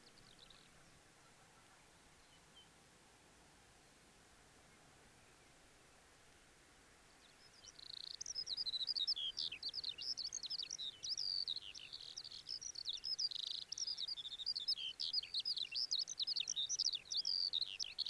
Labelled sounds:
Eurasian Skylark (Alauda arvensis)